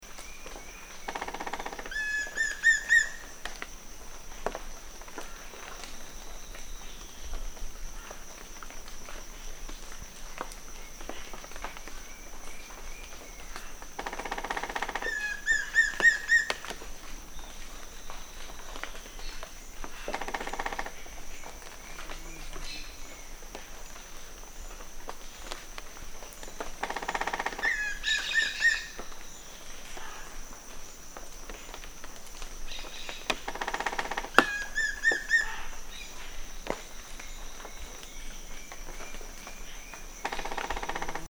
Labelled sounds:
Ringed Woodpecker (Celeus torquatus)
- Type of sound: song
- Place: Porto Velho, Rondônia, Brazil
- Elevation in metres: 100
- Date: 2015-08-17 08:30